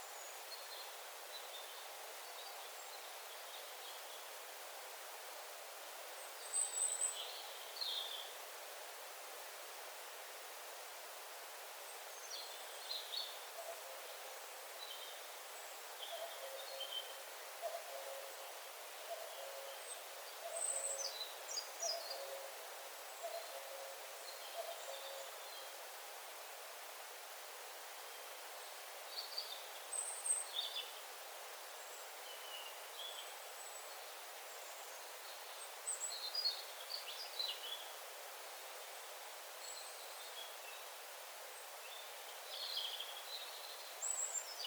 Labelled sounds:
European Robin (Erithacus rubecula)
- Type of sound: song